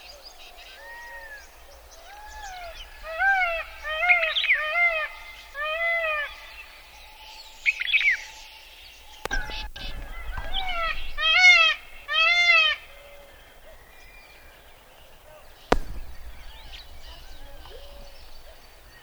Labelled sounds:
Indian Peafowl (Pavo cristatus)
- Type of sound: song
- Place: Corbett NP, Uttaranchal, India
- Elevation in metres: 600